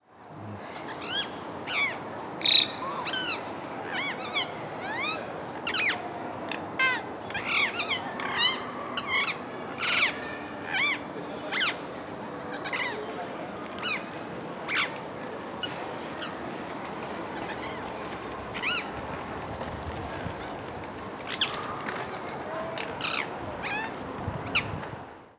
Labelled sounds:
Rose-ringed Parakeet (Psittacula krameri)
- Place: Square René Le Gall, Paris XIII, France
- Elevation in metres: 30
- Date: 2024-01-06 11:30